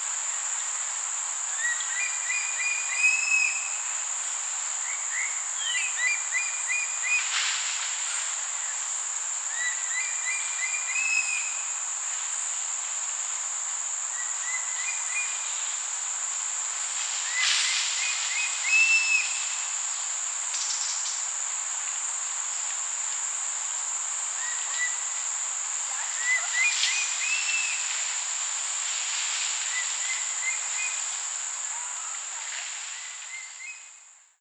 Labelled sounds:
Changeable Hawk-Eagle (Nisaetus cirrhatus)
- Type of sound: flight call